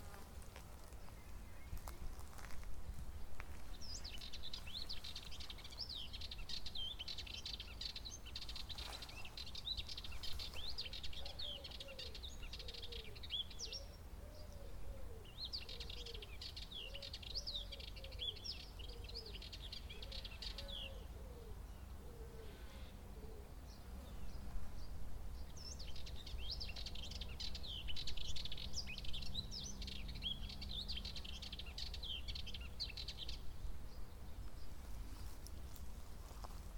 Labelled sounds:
Sardinian Warbler (Curruca melanocephala)
- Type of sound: song
- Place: Tarragonès (near Cambrils), Tarragona, Catalunya, Spain
- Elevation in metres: 30
- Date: 2020-06-24 09:00